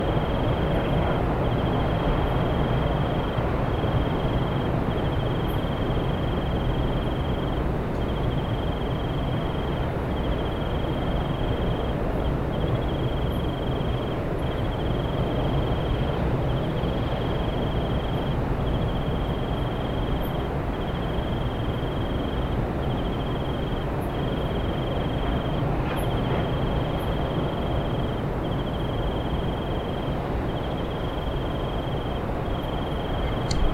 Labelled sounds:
Black Field Cricket (Teleogryllus commodus)
- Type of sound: calling song
- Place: Granity, Buller District, West Coast, New Zealand
- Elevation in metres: 10
- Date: 2023-03-14 21:30